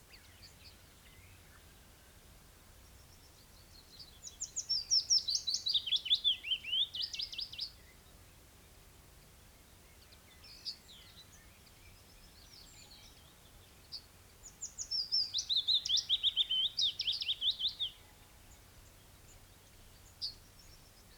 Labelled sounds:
Willow Warbler (Phylloscopus trochilus)
- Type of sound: song